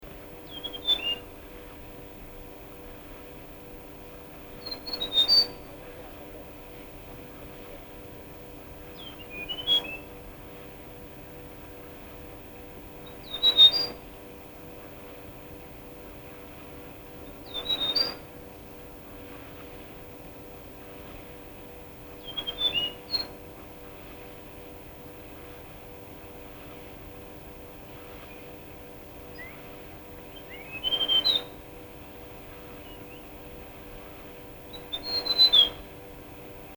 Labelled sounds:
Mountain Tailorbird (Phyllergates cucullatus)
- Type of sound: song
- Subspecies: stentor
- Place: Anaso Track, Lore Lindu National Park, Sulawesi, Indonesia
- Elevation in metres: 2000